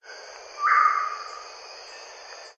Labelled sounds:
Black-capped Tinamou (Crypturellus atrocapillus)
- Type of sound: song
- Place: Manu Amazonia Lodge, Cuzco, Peru
- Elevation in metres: 200
- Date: 2009-07-21 08:00
- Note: ID certainty 100%. (Archiv. tape 542 side A track 46 seq. A)